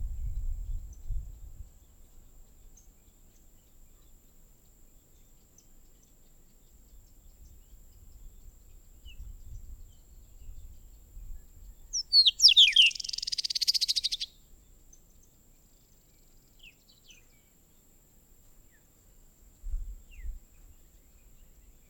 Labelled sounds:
Eastern Meadowlark (Sturnella magna)